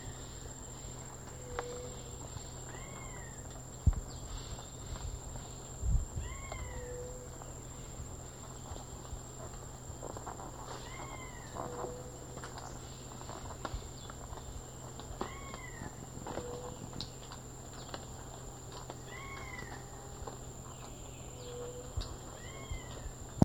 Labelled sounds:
Slate-colored Grosbeak (Saltator grossus)
- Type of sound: call, raptor-like call
- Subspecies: saturatus
- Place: Rio Palenque, Patricia Pilar, Pichincha, Ecuador
- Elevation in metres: 180
- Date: 2001-05-05 11:30